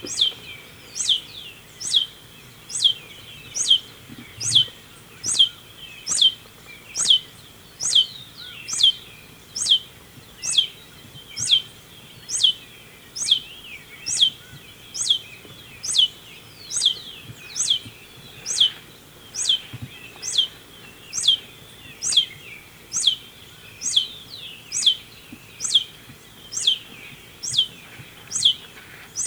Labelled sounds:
Hooded Mountain Tanager (Buthraupis montana)
- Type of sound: dawn song